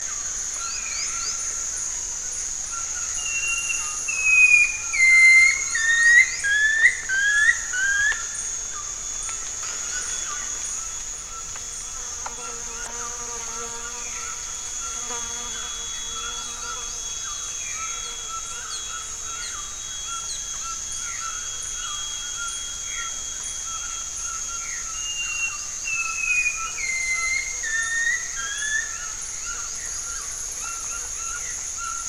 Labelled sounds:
Long-tailed Woodcreeper (Deconychura longicauda)
- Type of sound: song
- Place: Rio Cristalino Jungle Lodge, Mato Grosso, Brazil
- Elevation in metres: 200
- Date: 2005-07-21 09:30